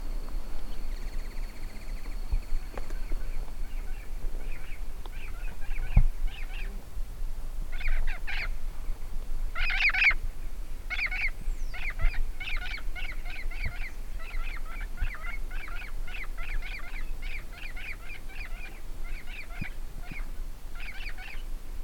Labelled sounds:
Scaly-naped Amazon (Amazona mercenarius)
- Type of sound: flight call
- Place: Canaan - Ratachal 2, Peru
- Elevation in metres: 2100
- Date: 2022-07-13 17:30